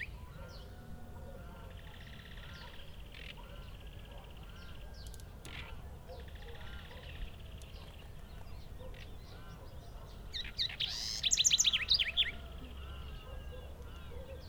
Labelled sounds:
House Wren (Troglodytes aedon)
- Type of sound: song